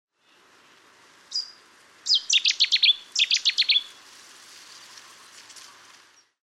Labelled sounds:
Cetti's Warbler (Cettia cetti)
- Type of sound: song
- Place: De Biesbosch, Noord-Brabant, Netherlands
- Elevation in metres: 0
- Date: 2017-03-25 09:00